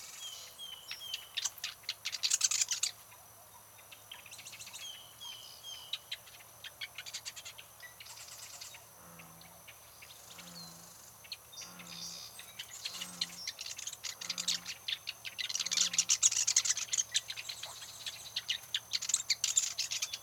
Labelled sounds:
Marsh Wren (Cistothorus palustris)
- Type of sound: subsong